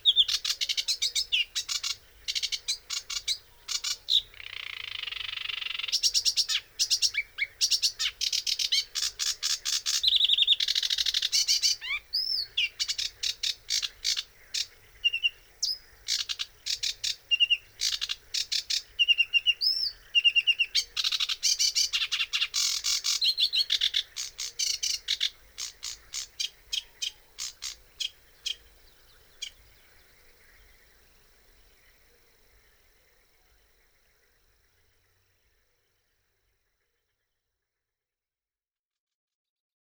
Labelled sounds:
Sedge Warbler (Acrocephalus schoenobaenus)
- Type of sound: song